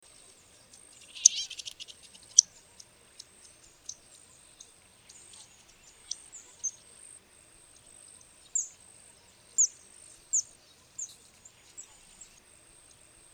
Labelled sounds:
African Pygmy Kingfisher (Ispidina picta)
- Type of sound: call
- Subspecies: picta
- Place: Baro River, 3 km east of Gambela, Ethiopia
- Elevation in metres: 440
- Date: 2014-12-14 17:20
- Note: natural vocalization; one call type from a bird perched low in dense vegetation along the edge of the river, and then a different call type in flight from the same bird